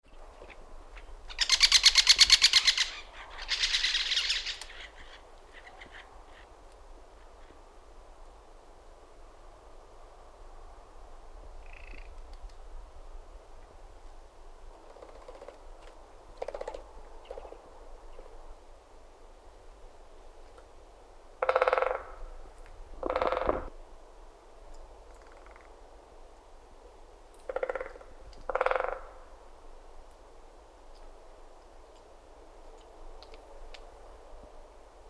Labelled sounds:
Great Spotted Woodpecker (Dendrocopos major)
- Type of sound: aggression call, call, drumming
- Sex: female
- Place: Gmina Lipowiec Kościelny (near Cegielnia Lewicka), mławski, mazowieckie, Poland
- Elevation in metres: 150
- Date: 2017-01-22 11:00
- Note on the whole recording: Recordings (XC351729, XC351730, XC351731, XC352238, XC352369, XC352430, XC352433,XC352434, XC352436, XC352438, XC352439, XC354837, XC354838, XC354839, XC354840, XC354841, XC354842, XC354843) made in the winter territory of Great Spotted Woodpecker pair. Centre of the territory is a group of eight poplars in a coniferous forest (pine and larch) with addition of birches and willows. In poplars two hollows can be found. One male and two-three femals are observed in the territory. One of the females is a territorial female, she is accepted by the male (drumming and defending territory together). Since 0:00 - two female’s conflict. 0:11.5 – male’s call ‘krrrr’. Since 0:21.2 – territorial female drumming on a dry poplar branch. 0:24.1 – male drums quietly on a living larch trunk. Since 0:27.2 – females drumming on two nearby poplars. 1:18.7- territorial female comes flying close to second female and drums. Since 1:32.0 – Both females drumming. 2:01.2 – Territorial female drives away second female from the branch and then drums shortly (2:05.0). 2:16.0 – Intruder female drives her away and drums. 2:22.2 – male’s short drumming on a living larch trunk